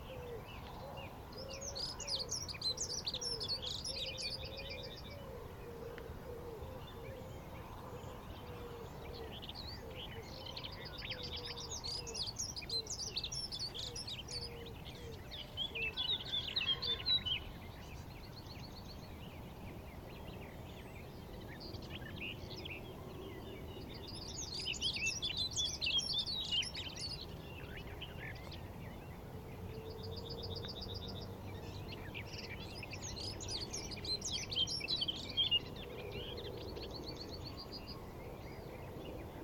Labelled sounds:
Dunnock (Prunella modularis)
- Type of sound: song
- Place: Peine (near Edemissen), Niedersachsen, Germany
- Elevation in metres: 60
- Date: 2021-05-09 07:22